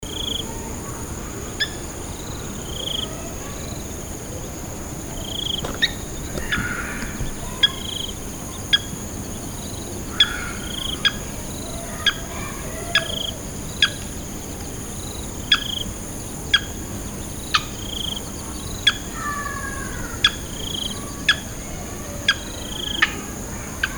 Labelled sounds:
White-breasted Waterhen (Amaurornis phoenicurus)
- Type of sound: call
- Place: Laurel Wood Avenue, Singapore
- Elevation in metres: 20
- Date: 2017-06-19 18:00